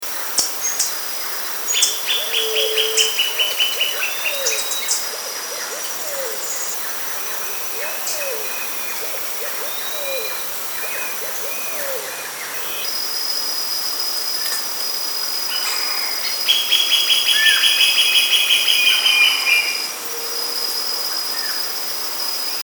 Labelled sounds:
Planalto Woodcreeper (Dendrocolaptes platyrostris)
- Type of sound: call
- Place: Parque Estadual Lago Azul, Campo Mourao, Paraná, Brazil
- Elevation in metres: 700
- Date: 2013-06-22 16:30